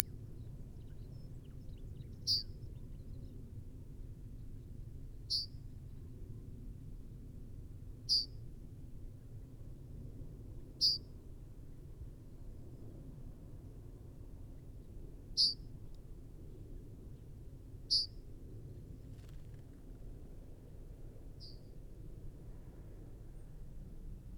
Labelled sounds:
Yellowhammer (Emberiza citrinella)
- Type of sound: call
- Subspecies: citrinella
- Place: Ryedale District (near West Lutton), North Yorkshire, England, United Kingdom
- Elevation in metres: 90
- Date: 2018-07-26 06:34